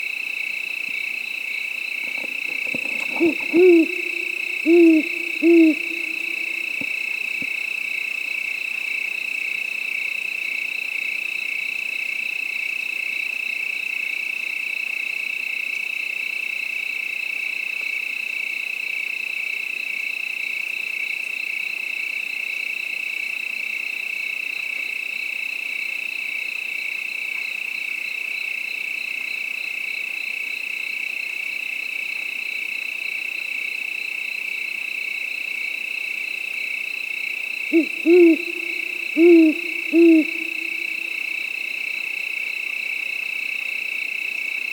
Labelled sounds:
Great Horned Owl (Bubo virginianus)
- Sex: male
- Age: adult
- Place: Chantry Flat, San Gabriel Mountains, Los Angeles County, California, United States
- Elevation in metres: 650
- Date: 2019-11-10 19:11
- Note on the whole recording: Male hooting recorded at a range of about 30 meters while the bird was perched in a bigcone Douglas-fir. I saw the bird by using a headlamp. Spontaneous vocalizations. Recorded near a picnic area with extensive midlevel montane forest characterized by canyon live oak, coast live oak, bigcone Douglas-fir, California bay, and bigleaf maple. Near the boundary with chaparral. Equipment: Sony PCM-M10 and a Sennheiser ME67